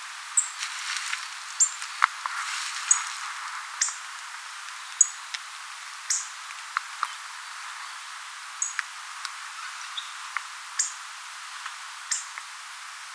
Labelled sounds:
Hawfinch (Coccothraustes coccothraustes)
- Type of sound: song